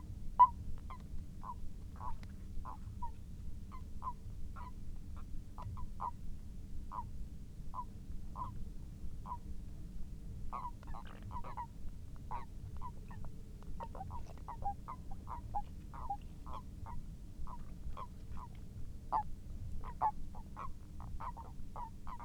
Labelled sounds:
Common Toad (Bufo bufo)
- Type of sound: advertisement call